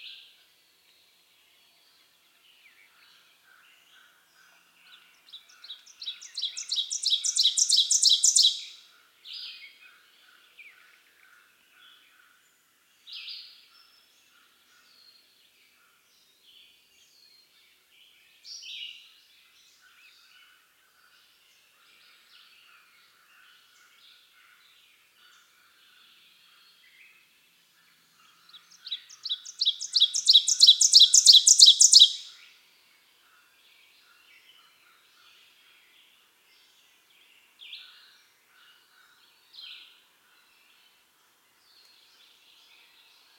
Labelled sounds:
Ovenbird (Seiurus aurocapilla)
- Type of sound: song